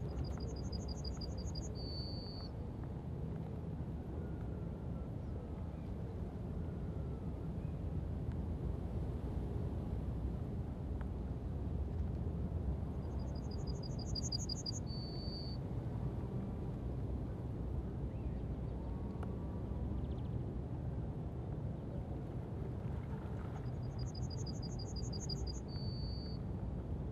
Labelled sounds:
Yellowhammer (Emberiza citrinella)
- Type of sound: song
- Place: Mykolaivs'kyi district, L'vivs'ka oblast, Ukraine
- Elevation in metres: 380
- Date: 2022-07-12 16:30